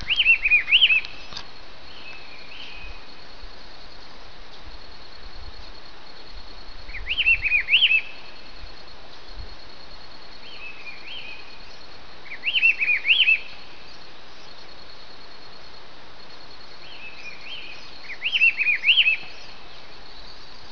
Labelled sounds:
Rufous-browed Peppershrike (Cyclarhis gujanensis)
- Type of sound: song
- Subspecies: ochrocephala
- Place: Rio Bonito de Baixo - Nova Friburgo - RJ, Brazil
- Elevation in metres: 850
- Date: 2014-08-03 08:30
- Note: Same bird of XC189833, different song